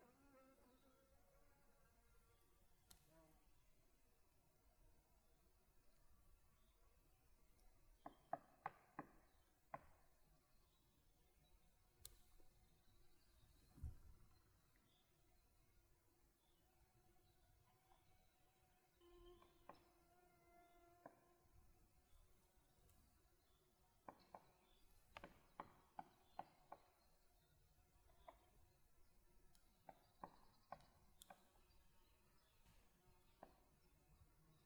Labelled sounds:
Black Woodpecker (Dryocopus martius)
- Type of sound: flight call